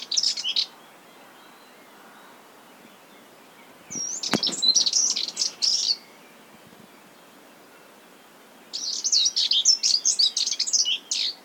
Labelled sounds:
Moltoni's Warbler (Curruca subalpina)
- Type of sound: song